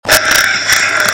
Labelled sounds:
Echo Parakeet (Psittacula eques)
- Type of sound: flight call
- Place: Bel Ombre, Savanne, Mauritius
- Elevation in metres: 30
- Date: 2013-12-03 08:30
- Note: Calling in flight, sex uncertain